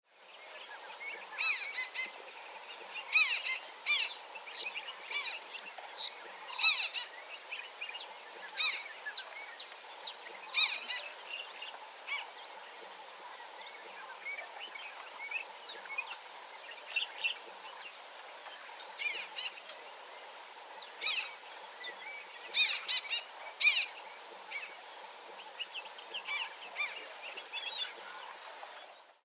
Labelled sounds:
Black-lored Babbler (Turdoides sharpei)
- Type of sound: call
- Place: East part of Queen Elizabeth National Park, Uganda
- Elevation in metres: 950
- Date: 2015-03-03 08:14